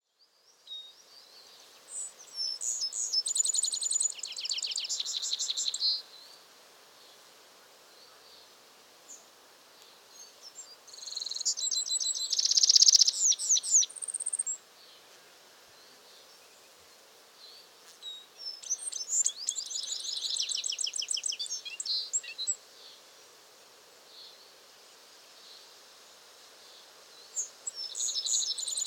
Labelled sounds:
Corsican Finch (Carduelis corsicana)
- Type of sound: song
- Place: Arrondissement de Corte (near Albertacce), Haute-Corse, Corse, France
- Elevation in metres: 1400
- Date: 2021-06-26 18:30